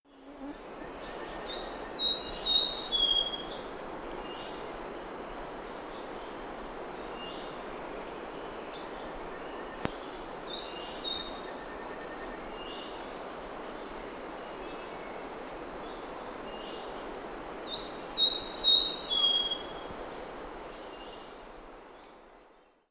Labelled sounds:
Brown Fulvetta (Alcippe brunneicauda)
- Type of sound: song
- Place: Sarawak; Sri Aman Division, Batang Ai National Park, Lubang Baya field station, Malaysia
- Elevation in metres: 150
- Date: 2017-10-03 08:00
- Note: Field Number: SWK2017 JRS 103